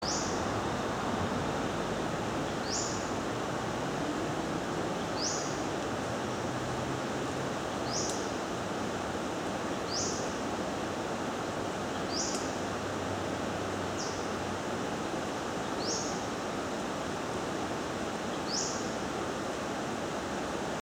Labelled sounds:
Mistletoebird (Dicaeum hirundinaceum)
- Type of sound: song
- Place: Malanda, Queensland, Australia
- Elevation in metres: 750
- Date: 2014-04-23 12:00
- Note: Rainforest, single, repeated call